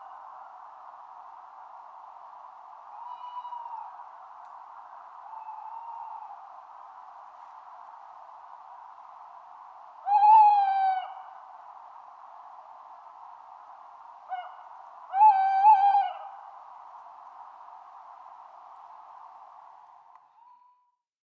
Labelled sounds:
Tawny Owl (Strix aluco)
- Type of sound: song